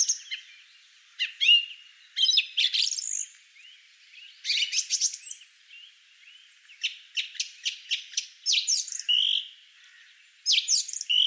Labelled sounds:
Song Thrush (Turdus philomelos)
- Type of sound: song